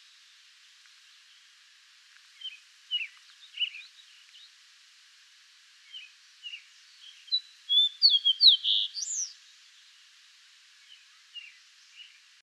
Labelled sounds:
Slate-colored Fox Sparrow (Passerella schistacea)
- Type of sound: song